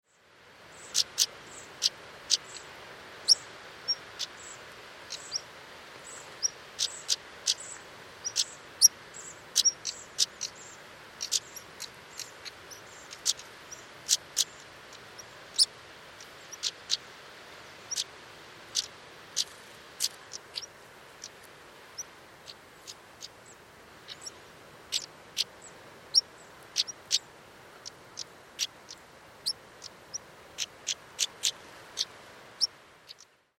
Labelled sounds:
European Stonechat (Saxicola rubicola)
- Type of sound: call
- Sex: female
- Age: adult
- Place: Dunas de Basoñas, Porto do Son, Galicia, Spain
- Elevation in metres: 10
- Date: 2023-04-09 12:30